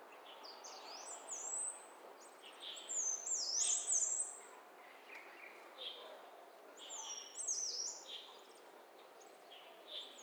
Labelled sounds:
Yellow-browed Warbler (Phylloscopus inornatus)